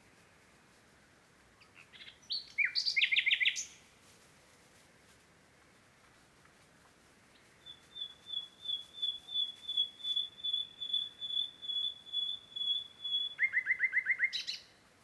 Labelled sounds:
Common Nightingale (Luscinia megarhynchos)
- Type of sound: song